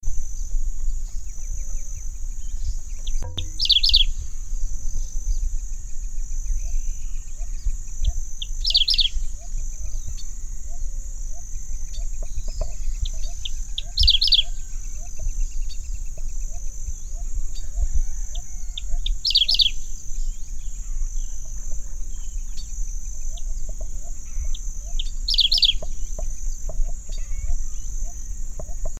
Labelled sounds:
Wedge-tailed Grass Finch (Emberizoides herbicola)
- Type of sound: song
- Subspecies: sphenurus
- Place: Wayabo, French Guiana
- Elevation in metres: 0
- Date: 2013-07-28 07:30
- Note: Pasture in North-East French Guiana